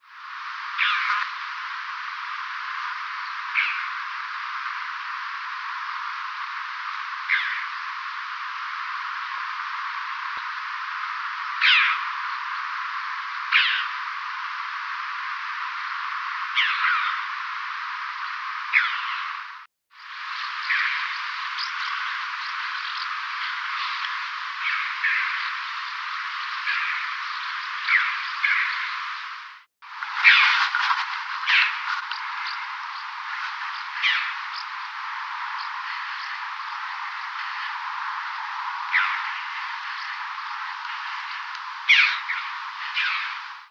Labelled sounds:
Red-billed Chough (Pyrrhocorax pyrrhocorax)
- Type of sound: flight call
- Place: Frontera del Portalet, Huesca, Aragon, France
- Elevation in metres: 2200
- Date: 2013-08-05 10:30